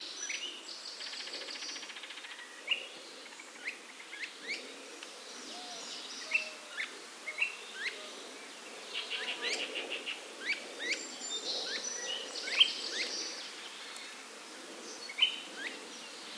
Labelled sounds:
Nutting's Flycatcher (Myiarchus nuttingi)
- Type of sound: call
- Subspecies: inquietus
- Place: Bill Williams River NWR, Arizona, United States
- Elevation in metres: 150
- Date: 2014-04-19 08:45